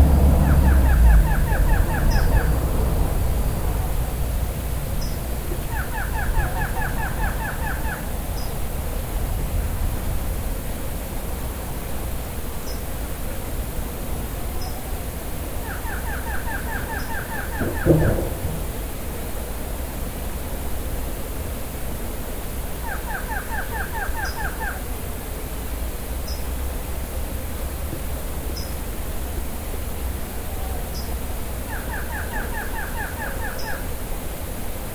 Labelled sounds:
Variable Antshrike (Thamnophilus caerulescens)
- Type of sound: song